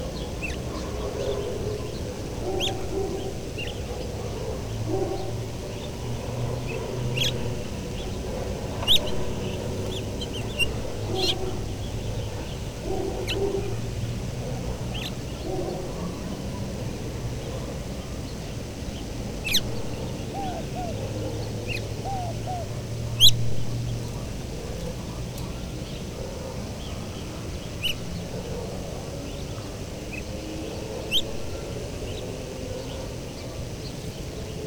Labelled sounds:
House Finch (Haemorhous mexicanus)
- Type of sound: call
- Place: Xochimilco (near Ciudad de México), Ciudad de México, Mexico
- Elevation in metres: 2300
- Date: 2020-12-14 07:00